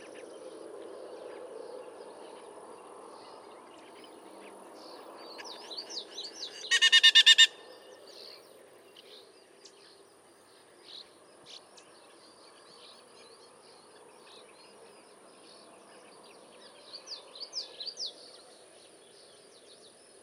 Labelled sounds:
Great-tailed Grackle (Quiscalus mexicanus)